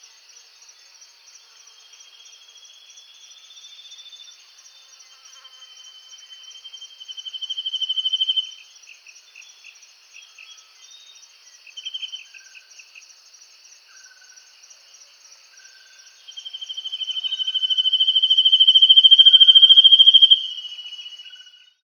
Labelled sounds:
Trilling Cisticola (Cisticola woosnami)
- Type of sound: song